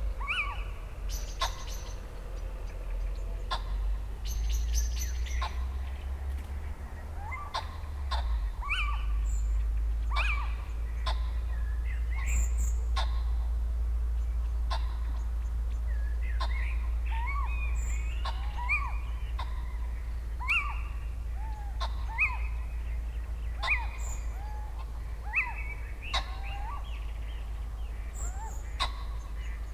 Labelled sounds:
Little Owl (Athene noctua)
- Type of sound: call